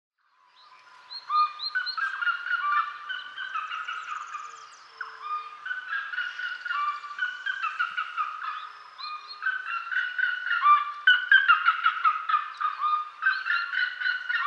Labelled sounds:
Black-legged Seriema (Chunga burmeisteri)
- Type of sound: song
- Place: Taco Pozo, Chaco, Argentina
- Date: 2013-10-22 08:00
- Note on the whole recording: Also: House Wren